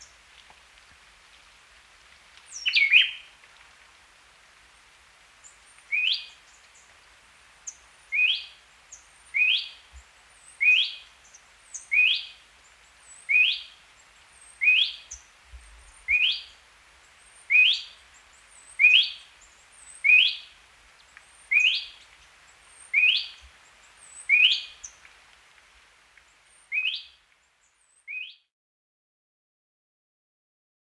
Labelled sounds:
Grey-breasted Wood Wren (Henicorhina leucophrys)
- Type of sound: song